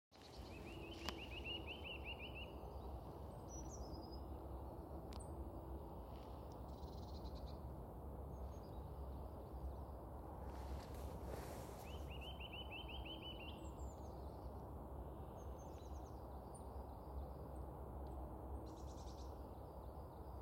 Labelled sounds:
Eurasian Nuthatch (Sitta europaea)
- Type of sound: call
- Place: Gothenburg, Gothenburg Municipality, Västra Götalands län, Sweden
- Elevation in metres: 80
- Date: 2019-01-30 11:00